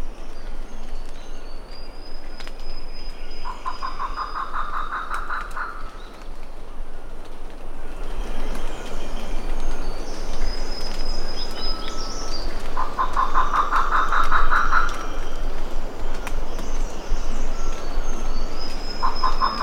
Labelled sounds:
Grey Peacock-Pheasant (Polyplectron bicalcaratum)
- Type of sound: song